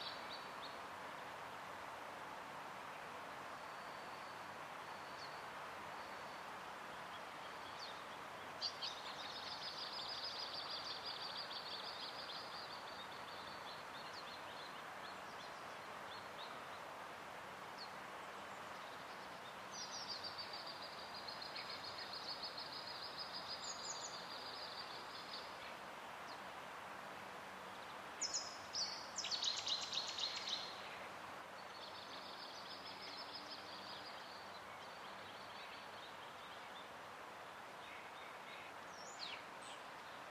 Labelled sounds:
Little Grebe (Tachybaptus ruficollis)
- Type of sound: begging call